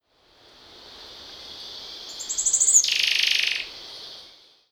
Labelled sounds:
Bay Wren (Cantorchilus nigricapillus)
- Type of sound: short song, song
- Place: Milpe, Pichincha, Ecuador
- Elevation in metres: 1200
- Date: 2015-02-20 09:30
- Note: Many thanks to Dušan M. Brinkhuizen for the identification! Sennheiser ME66 + K6 + FEL 3.5 MX + Sony PCM-M10; fade in/fade out with Audacity